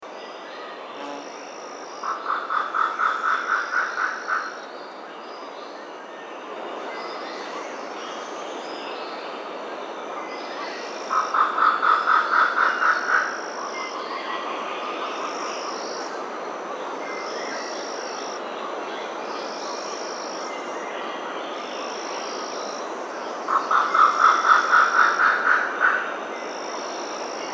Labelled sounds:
Grey Peacock-Pheasant (Polyplectron bicalcaratum)
- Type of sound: call
- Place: Eaglenest below Bompu Camp, India
- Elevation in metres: 1000
- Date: 2013-04-28 05:49